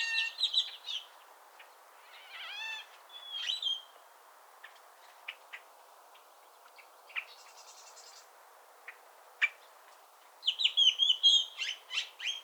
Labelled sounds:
Great-tailed Grackle (Quiscalus mexicanus)